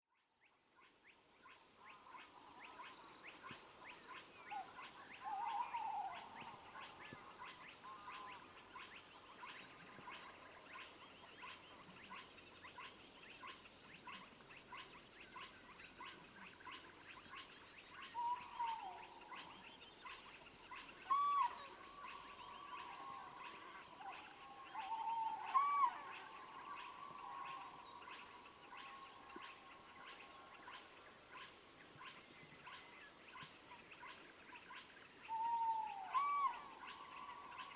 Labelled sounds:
Tawny Owl (Strix aluco)
- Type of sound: call, song
- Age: adult
- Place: Angarnsjöängen, Vallentuna Municipality, Stockholms län, Sweden
- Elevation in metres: 10
- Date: 2022-05-20 02:30
- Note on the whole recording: Tawny Owls calling just before dawn